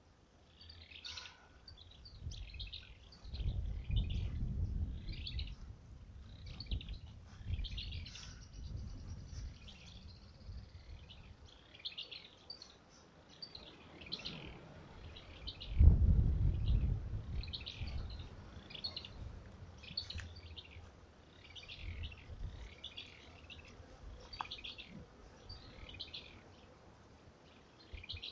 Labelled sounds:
Tawny-crowned Pygmy Tyrant (Euscarthmus meloryphus)
- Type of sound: song